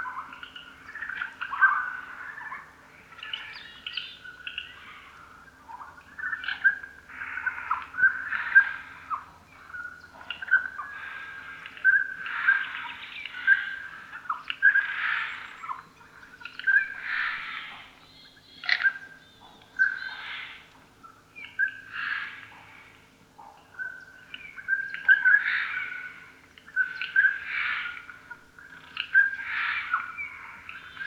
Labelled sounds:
Eurasian Jay (Garrulus glandarius)
- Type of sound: song